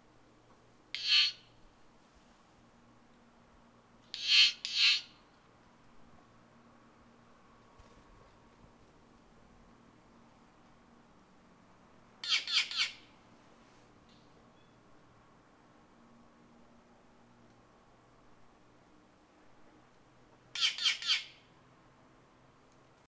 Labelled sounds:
Inca Jay (Cyanocorax yncas)
- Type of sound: call